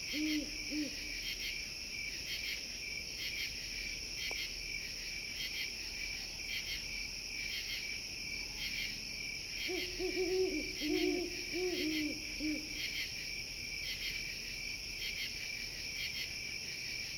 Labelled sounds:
Great Horned Owl (Bubo virginianus)
- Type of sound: call